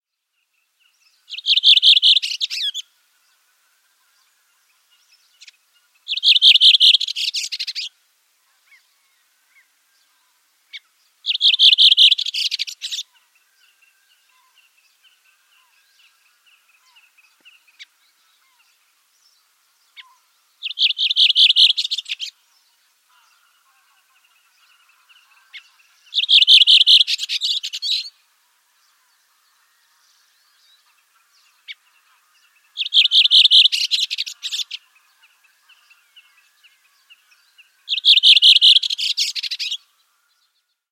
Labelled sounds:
Redwing (Turdus iliacus)
- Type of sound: song
- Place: Vega, Nordland, Norway
- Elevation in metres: 20
- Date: 2017-05-04 08:00